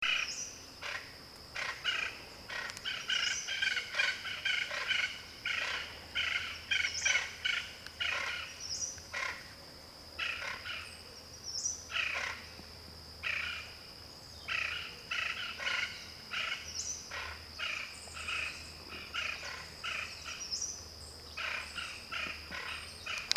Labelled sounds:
Plain Chachalaca (Ortalis vetula)
- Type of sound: call
- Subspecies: vetula
- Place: El Tizatillo, near Tegucigalpa, Honduras
- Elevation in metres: 1300
- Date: 2016-09-03 08:00